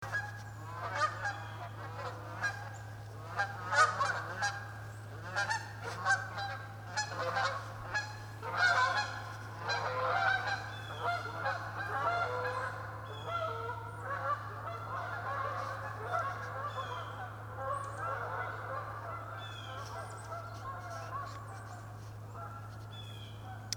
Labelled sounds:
Canada Goose (Branta canadensis)
- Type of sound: flight call
- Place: Chenango Valley State Park, Broome County, New York, United States
- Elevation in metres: 300
- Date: 2015-10-11 08:00
- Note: Flock of very large Canada Geese flying low through fog